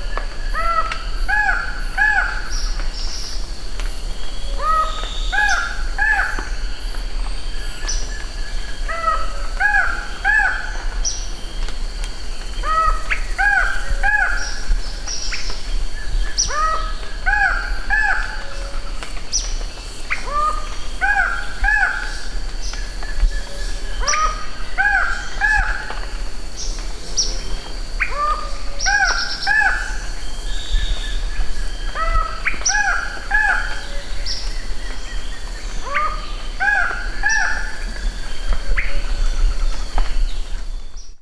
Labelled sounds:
Lined Forest Falcon (Micrastur gilvicollis)
- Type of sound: song